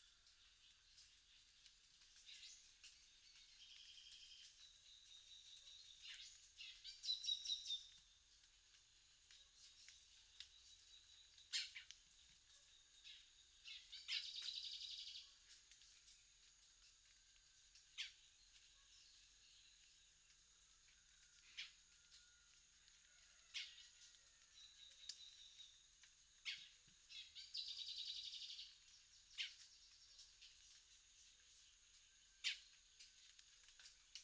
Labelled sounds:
White-throated Towhee (Melozone albicollis)
- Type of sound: song